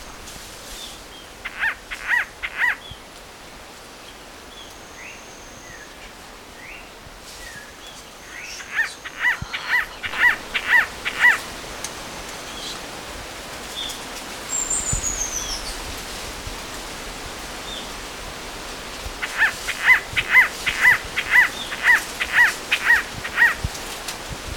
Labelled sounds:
Rio Branco Antbird (Cercomacra carbonaria)
- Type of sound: song
- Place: North of Lethem, Guyana
- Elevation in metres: 80
- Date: 2012-10-24 08:00